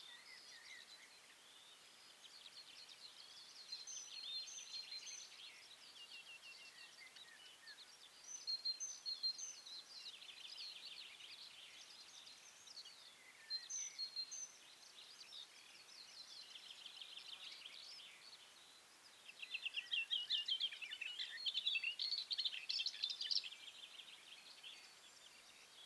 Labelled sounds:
Booted Warbler (Iduna caligata)
- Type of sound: song